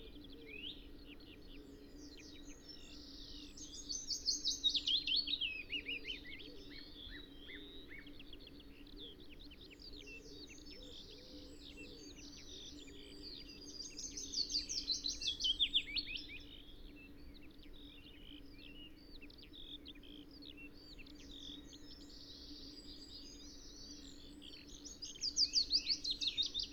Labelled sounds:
Willow Warbler (Phylloscopus trochilus)
- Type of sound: song